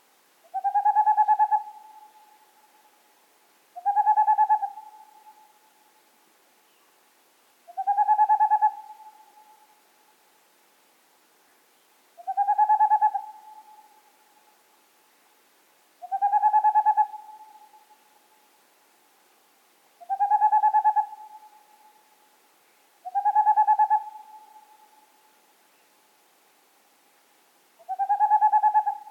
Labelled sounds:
Boreal Owl (Aegolius funereus)
- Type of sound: song
- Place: Stolowe Mts. NP, Kudowa-Zdrój, kłodzki, Województwo dolnośląskie, Poland
- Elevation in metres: 750
- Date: 2019-06-04 3:23